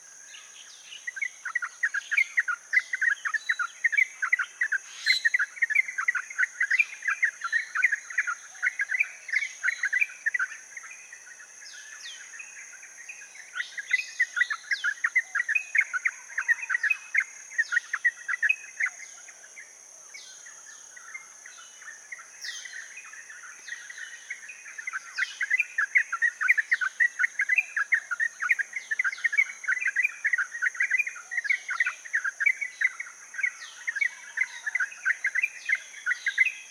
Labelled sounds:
Yellow-vented Bulbul (Pycnonotus goiavier)
- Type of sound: call
- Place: Kranji Marshes, Singapore
- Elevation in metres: 10
- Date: 2023-03-19 07:06